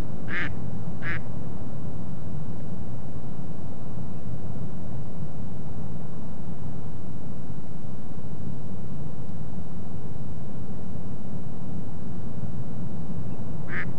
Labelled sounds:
Mallard (Anas platyrhynchos)
- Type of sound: nocturnal flight call